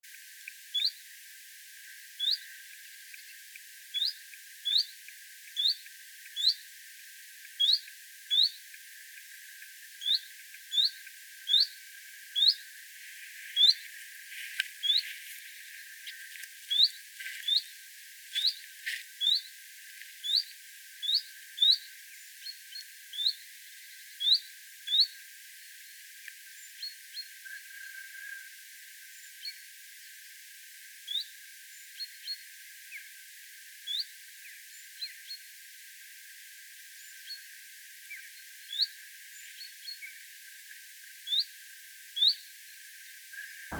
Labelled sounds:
Common Chiffchaff (Phylloscopus collybita)
- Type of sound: call
- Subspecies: abietinus
- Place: Cheboksary, gorod Cheboksary, Chuvash Republic, Russian Federation
- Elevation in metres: 140
- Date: 2014-09-07 08:30